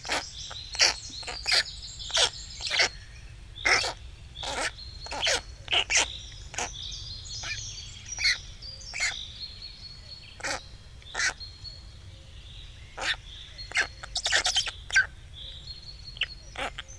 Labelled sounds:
Black Stork (Ciconia nigra)